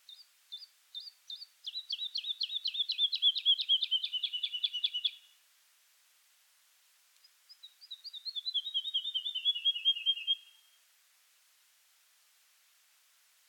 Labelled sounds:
Woodlark (Lullula arborea)
- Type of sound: song